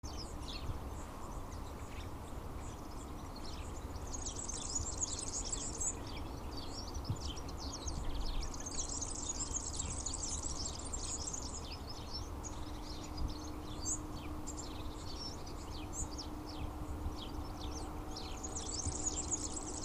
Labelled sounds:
European Serin (Serinus serinus)
- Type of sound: song
- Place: parque del dragón, alcalá de guadaíra, sevilla, andalucía, Spain
- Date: 2014-03-23